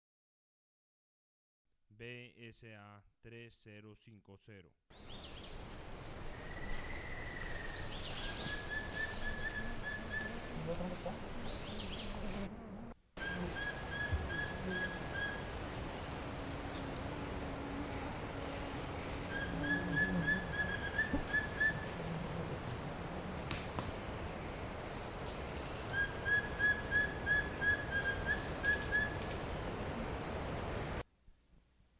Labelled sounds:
Wing-barred Piprites (Piprites chloris)